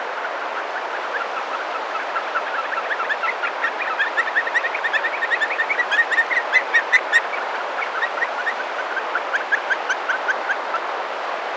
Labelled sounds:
Harlequin Duck (Histrionicus histrionicus)
- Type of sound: call, song
- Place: Northeastern Region, Iceland
- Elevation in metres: 280
- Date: 2018-07-28 22:00